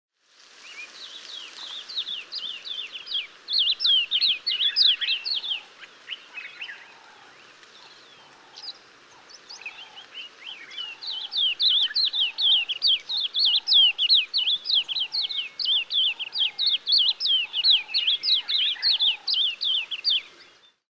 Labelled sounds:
Southern Yellow White-eye (Zosterops anderssoni)
- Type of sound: song
- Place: Mutinondo Wilderness area, Northern Province, Zambia
- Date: 2016-09-14 17:00